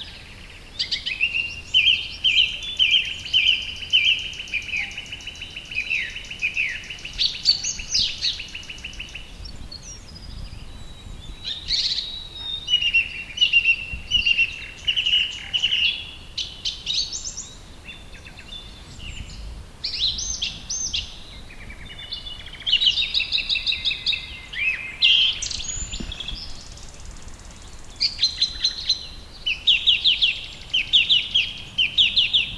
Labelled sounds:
Song Thrush (Turdus philomelos)
- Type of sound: song